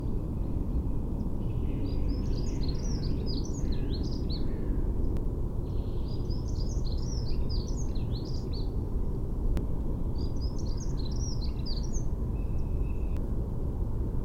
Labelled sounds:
Dunnock (Prunella modularis)
- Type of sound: song
- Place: Arrondissement Leuven (near Bertem), Vlaams-Brabant, Vlaams Gewest, Belgium
- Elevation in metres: 50
- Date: 2023-03-02 10:00